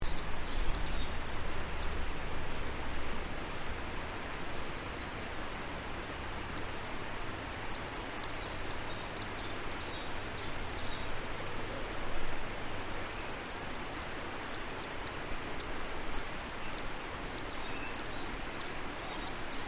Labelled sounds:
Sparkling Violetear (Colibri coruscans)
- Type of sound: song
- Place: Encañada, Cajamarca, Peru
- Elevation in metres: 3200
- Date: 2011-05-12 09:36
- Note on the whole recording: Typical two-note song, given repeatedly by bird perched atop windbreak pines near ag field, 15m distant